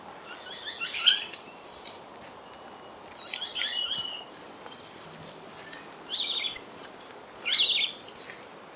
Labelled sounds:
Boat-billed Flycatcher (Megarynchus pitangua)
- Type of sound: call, song
- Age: adult
- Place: Parque Estadual Altamiro de Moura Pacheco, Goianápolis, Goiás, Brazil
- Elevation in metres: 800
- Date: 2022-08-13 8:58